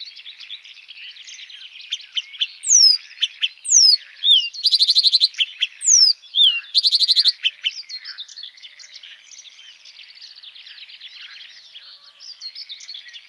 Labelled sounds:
Blyth's Reed Warbler (Acrocephalus dumetorum)